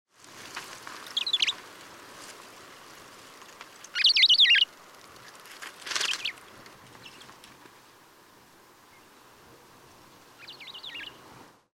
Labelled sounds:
White-throated Canary (Crithagra albogularis)
- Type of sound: call
- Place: Namibgrens guest farm, Namibia
- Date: 2016-11-06 17:00